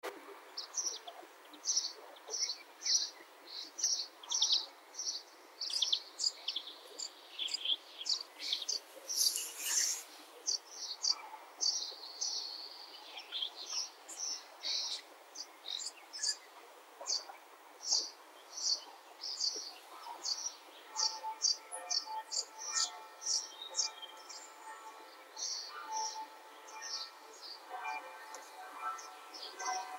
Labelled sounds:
House Sparrow (Passer domesticus)
- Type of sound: call
- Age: adult, juvenile
- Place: Bobingen / Schwettinger -in Bayern, Germany
- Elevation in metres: 516
- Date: 2018-05-13